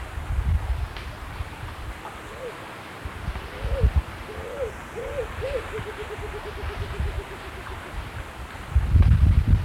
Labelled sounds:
Many-colored Fruit Dove (Ptilinopus perousii)
- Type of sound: call
- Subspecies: mariae
- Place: near Vunisea, Kadavu, Fiji